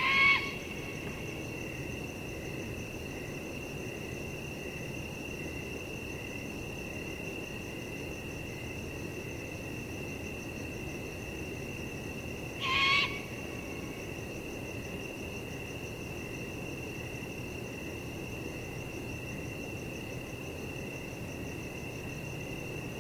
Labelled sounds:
Great Horned Owl (Bubo virginianus)
- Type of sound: begging call